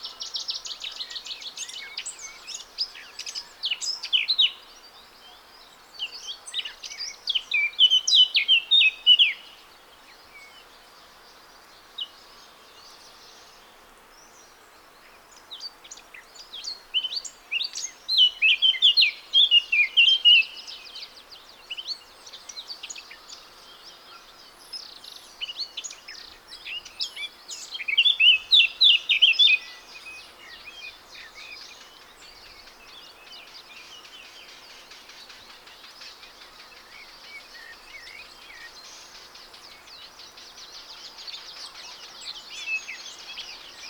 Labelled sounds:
Eurasian Blackcap (Sylvia atricapilla)